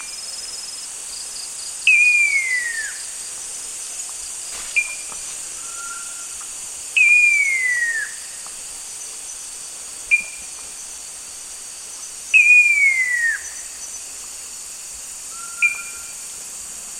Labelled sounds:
Great Eared Nightjar (Lyncornis macrotis)
- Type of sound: song